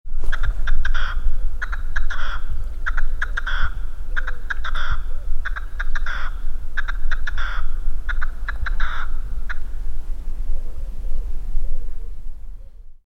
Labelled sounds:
Red-legged Partridge (Alectoris rufa)
- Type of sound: song
- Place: sierra de Andujar, La Lancha (Andalucia), Spain
- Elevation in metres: 420
- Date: 2013-02-06